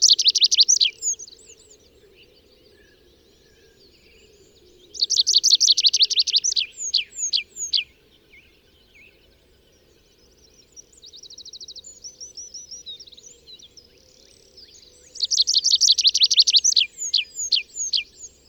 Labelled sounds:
Tree Pipit (Anthus trivialis)
- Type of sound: song